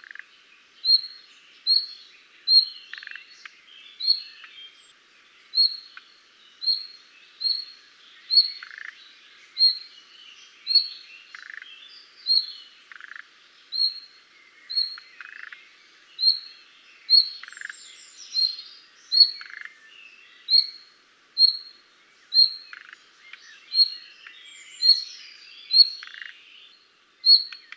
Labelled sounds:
Thrush Nightingale (Luscinia luscinia)
- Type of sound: alarm call